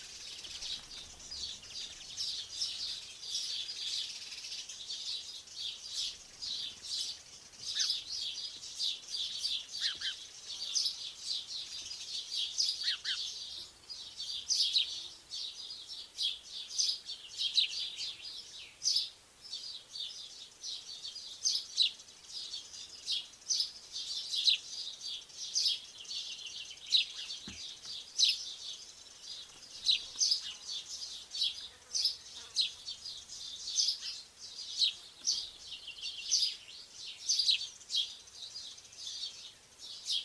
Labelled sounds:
House Sparrow (Passer domesticus)